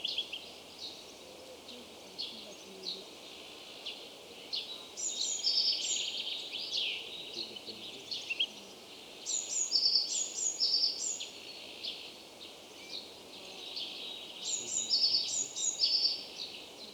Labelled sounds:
Booted Eagle (Hieraaetus pennatus)